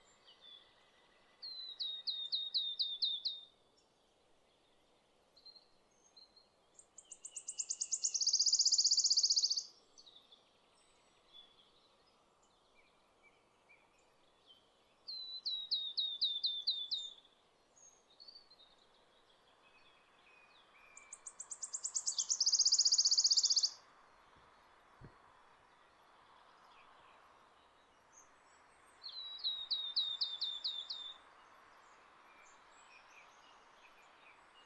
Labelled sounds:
Wood Warbler (Phylloscopus sibilatrix)
- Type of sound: song
- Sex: male
- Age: adult
- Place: Hattem, Hattem, Gelderland, Netherlands
- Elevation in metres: 20
- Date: 2021-05-11 5:50